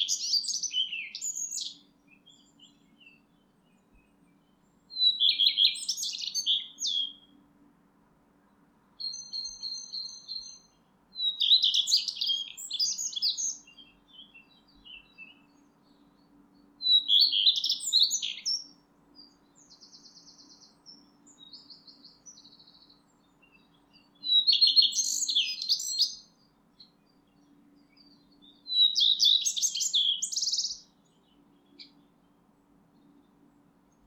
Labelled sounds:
Common Redstart (Phoenicurus phoenicurus)
- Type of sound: song